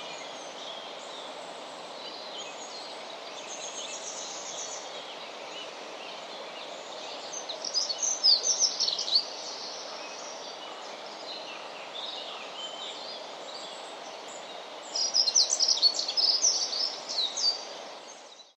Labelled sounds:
Dunnock (Prunella modularis)
- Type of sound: song